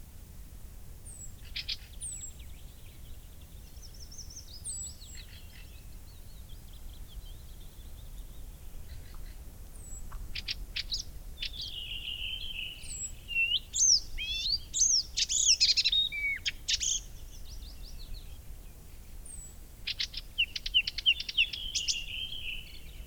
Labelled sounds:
Icterine Warbler (Hippolais icterina)
- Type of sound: song